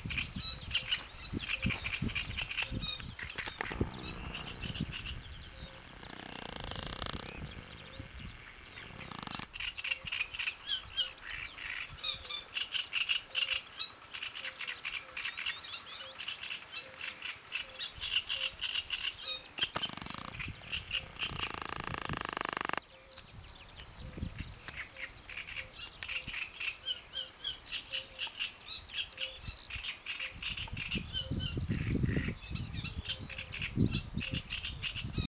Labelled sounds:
Great Reed Warbler (Acrocephalus arundinaceus)
- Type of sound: song